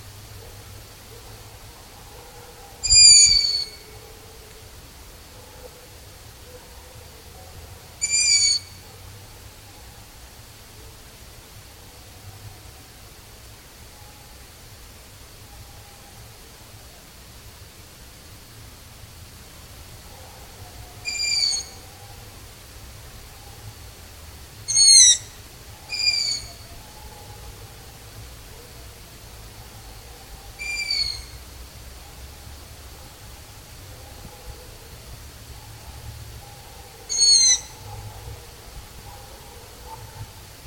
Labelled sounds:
Long-eared Owl (Asio otus)
- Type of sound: begging call